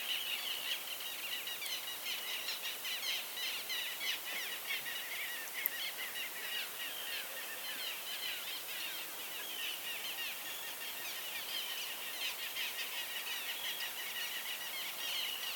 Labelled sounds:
Little Gull (Hydrocoloeus minutus)